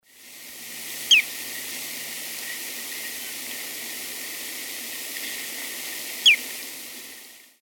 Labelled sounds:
Lesser Yellowlegs (Tringa flavipes)
- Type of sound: flight call, flight calls
- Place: Cotopaxi: Laguna de Limpiopungo, Ecuador
- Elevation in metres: 3850